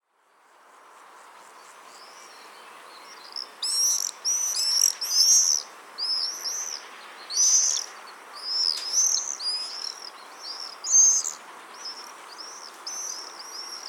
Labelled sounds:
Common Swift (Apus apus)
- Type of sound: call, flight call
- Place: Hägendorf, Olten, Solothurn, Switzerland
- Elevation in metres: 500
- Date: 2017-06-23 20:42